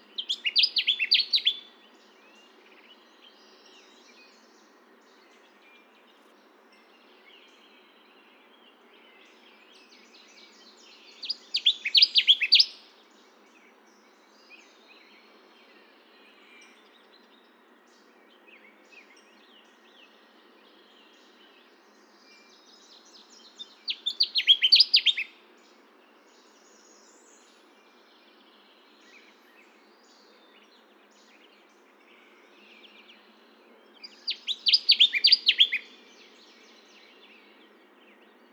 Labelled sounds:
Connecticut Warbler (Oporornis agilis)
- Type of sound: song